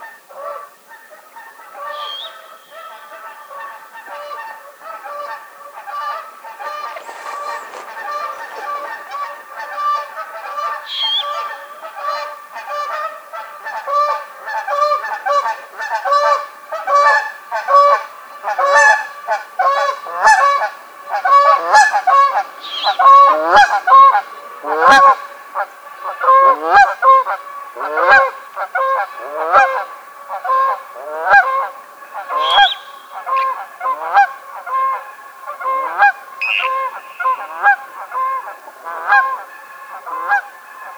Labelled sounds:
Canada Goose (Branta canadensis)
- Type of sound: flight call
- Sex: female, male
- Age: adult
- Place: Coal Banks Campground, Chouteau County, Montana, United States
- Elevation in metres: 750
- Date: 2023-09-09 16:05
- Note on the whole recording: Flock of about 30 birds, flew in, circled around for a while and then landed on the river. Great Horned Owl and Western Grebe are the same birds found in recording XC837465